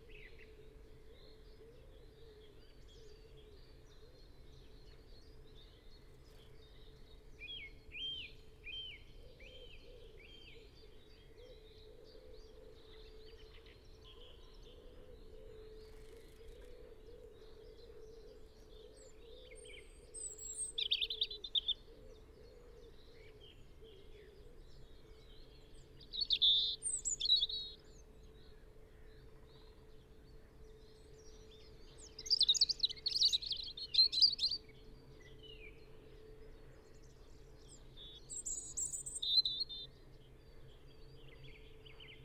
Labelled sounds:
European Robin (Erithacus rubecula)
- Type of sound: song